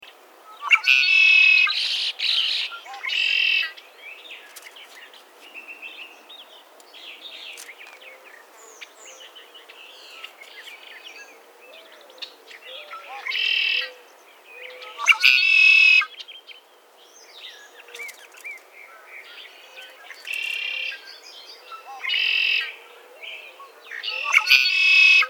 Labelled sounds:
Red-winged Blackbird (Agelaius phoeniceus)
- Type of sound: song
- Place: Rocky Ford SWA, Otero Co., Colorado, United States
- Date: 2007-04-28 19:30